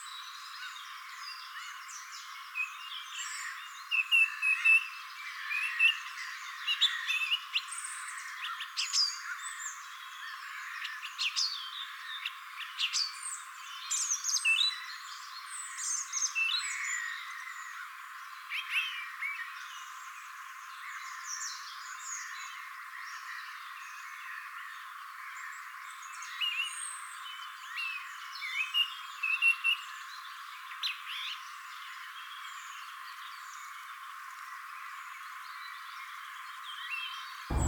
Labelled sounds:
Song Thrush (Turdus philomelos)
- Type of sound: song